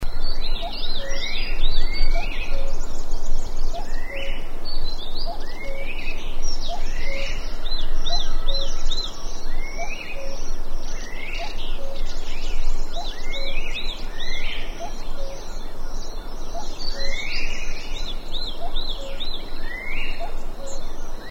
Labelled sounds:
Common Cuckoo (Cuculus canorus)
- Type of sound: song
- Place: Mandala Pass, Arunachal Pradesh, India
- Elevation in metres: 2000
- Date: 2011-04-15 07:00